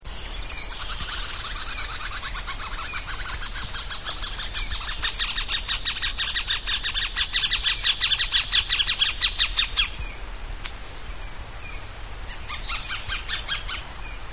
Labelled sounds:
Rufous-fronted Thornbird (Phacellodomus rufifrons)
- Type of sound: song
- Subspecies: sincipitalis
- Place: Estancia Las Madres, Santa Cruz, Bolivia
- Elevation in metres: 500
- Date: 1994-03-11 8:30